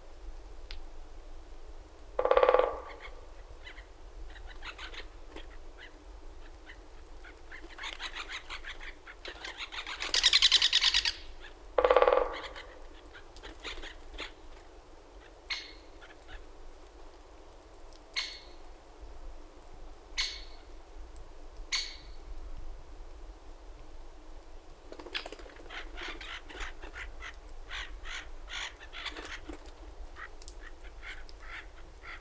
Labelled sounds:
Great Spotted Woodpecker (Dendrocopos major)